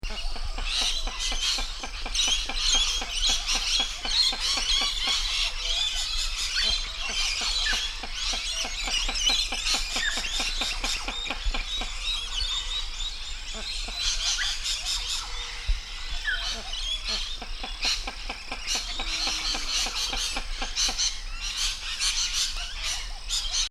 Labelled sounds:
Raja Shelduck (Radjah radjah)
- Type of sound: call
- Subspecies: rufitergum
- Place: Lakefield National Park, QLD, Australia
- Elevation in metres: 30
- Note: Shelducks are the steady ticking noise almost overwhelmed by lorikeets